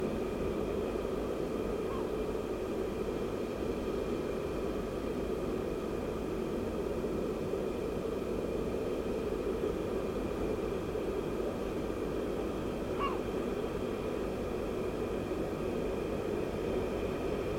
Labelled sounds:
Yellow-legged Gull (Larus michahellis)
- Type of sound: call, nocturnal flight call
- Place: Casa Vilanova, Barcelona, Catalunya, Spain
- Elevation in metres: 20
- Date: 2020-11-22 23:10
- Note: Larus michaellis